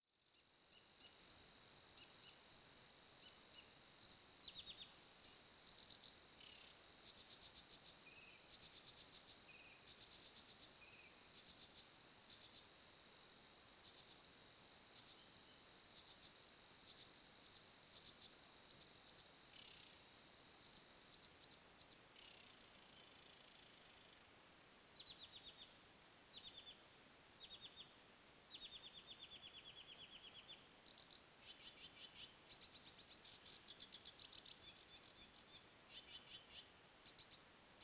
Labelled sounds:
Sedge Warbler (Acrocephalus schoenobaenus)
- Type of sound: song
- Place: Gmina Dubeninki (near Czarnowo Średnie), gołdapski, Warmińsko-Mazurskie, Poland
- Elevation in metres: 190
- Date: 2020-05-14 01:30
- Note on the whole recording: Wetland, temperate mixed forest edge. Autonomous recorder